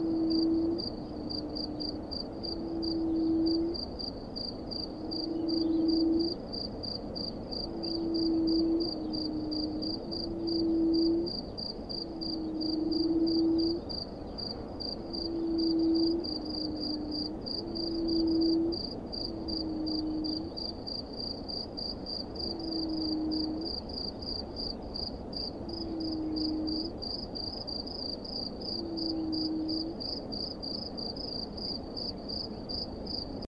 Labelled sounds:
Common Buttonquail (Turnix sylvaticus)
- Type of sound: song